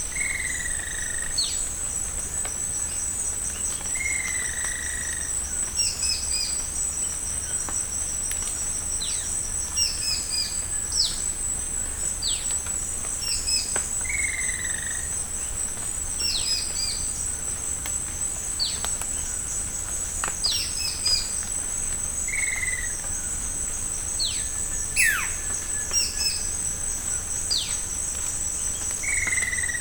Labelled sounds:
Spot-crowned Antvireo (Dysithamnus puncticeps)
- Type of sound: song